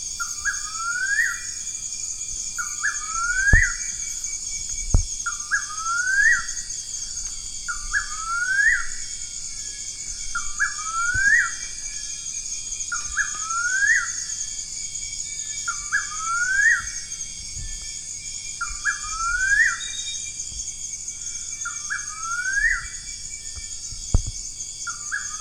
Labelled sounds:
Silky-tailed Nightjar (Antrostomus sericocaudatus)
- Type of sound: song